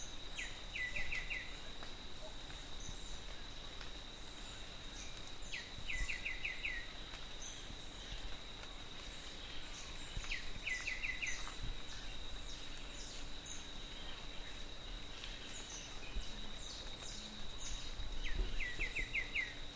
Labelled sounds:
White-winged Becard (Pachyramphus polychopterus)
- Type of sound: song
- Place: Ecopousada Beira de Mato, São Roque de Minas, Minas Gerais, Brazil
- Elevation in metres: 800
- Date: 2016-12-29 06:30